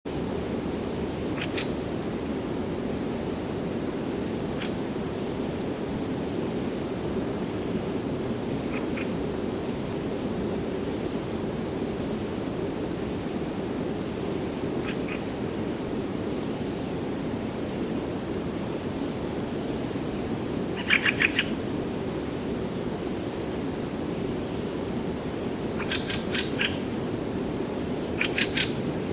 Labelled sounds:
Fieldfare (Turdus pilaris)
- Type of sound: call
- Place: Augsburg, Siebentischwald, (Maglaue), Germany
- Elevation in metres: 500
- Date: 2012-11-18 07:30
- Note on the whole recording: in mixed forest near a open area -- sound was trapped ...habi: 'westNSH 2' - same bird as XC113133